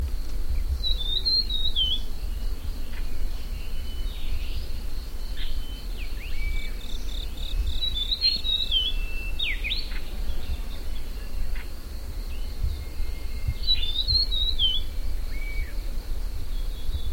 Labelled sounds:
Huet's Fulvetta (Alcippe hueti)
- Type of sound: song
- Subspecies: hueti
- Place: Hunan province, Bai Yun Zhen, China
- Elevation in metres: 150
- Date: 2010-06-26